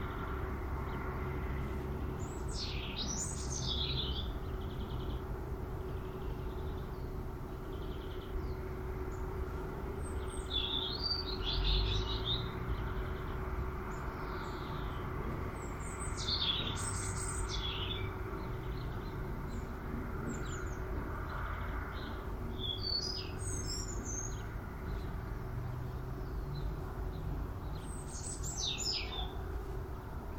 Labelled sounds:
European Robin (Erithacus rubecula)